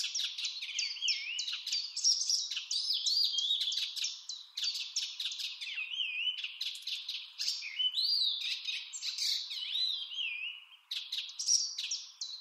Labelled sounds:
Icterine Warbler (Hippolais icterina)
- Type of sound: song